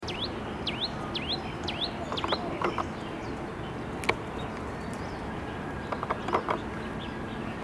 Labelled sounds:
Common Tailorbird (Orthotomus sutorius)
- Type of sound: call
- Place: Kowloon Park (near Hong Kong), Yau Tsim Mong District, Kowloon, China
- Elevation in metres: 20
- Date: 2018-11-23 07:30
- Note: Bird was 2-3 m away on a landscaped bush/hedge at Kowloon Park, Hong Kong